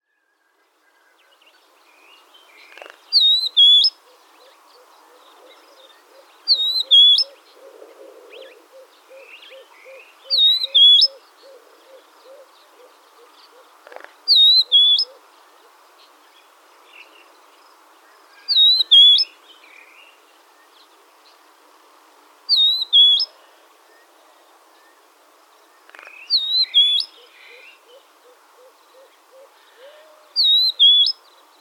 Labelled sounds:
Rufous-naped Lark (Mirafra africana)
- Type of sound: song
- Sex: male
- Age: adult
- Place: City of Matlosana (near Klerksdorp), Southern DC, North West, South Africa
- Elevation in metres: 1300
- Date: 2021-10-30 16:30
- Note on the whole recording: Calling from fence near farmhouse